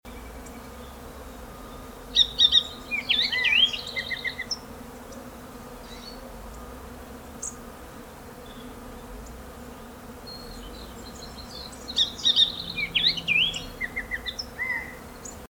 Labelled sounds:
Bullock's Oriole (Icterus bullockii)
- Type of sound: song
- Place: Auburn Ravine Crk, Placer County, California, United States
- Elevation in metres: 60
- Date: 2021-04-28 08:58